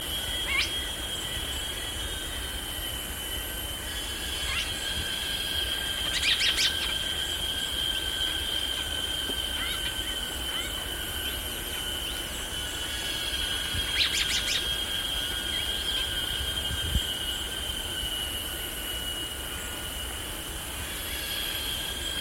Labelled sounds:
Finsch's Bulbul (Iole finschii)
- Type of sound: call
- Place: Harapan Rainforest, Jambi, Indonesia
- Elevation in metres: 70
- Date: 2003-10-26 07:30
- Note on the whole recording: bird was well seen, in disturbed forest; three call types, amongst other calls a song-like (?) “twetwetwe”, from perch